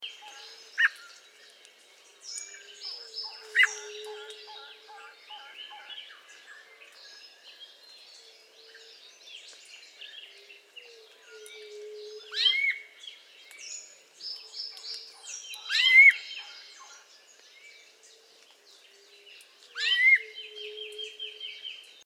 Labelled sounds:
White-throated Thrush (Turdus assimilis)
- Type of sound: call
- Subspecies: lygrus
- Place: Reserva Ecológica Sierra de San Juan--La Noria, Nayarit, Mexico
- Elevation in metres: 1400
- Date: 2019-04-24 07:07
- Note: two types of call